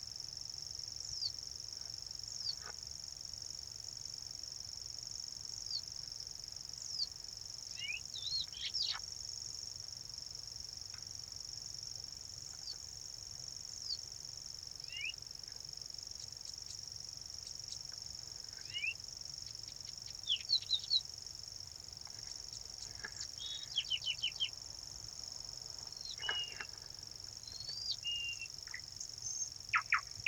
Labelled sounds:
Thrush Nightingale (Luscinia luscinia)
- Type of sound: song